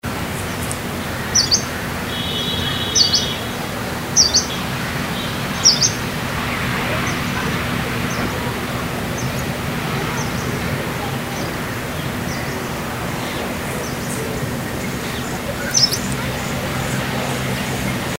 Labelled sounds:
Hume's Leaf Warbler (Phylloscopus humei)
- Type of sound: call
- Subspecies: humei
- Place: Sultanpur Bird Sanctuary, India
- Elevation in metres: 200
- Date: 2011-03-06
- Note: Several seen in the open forest along the trails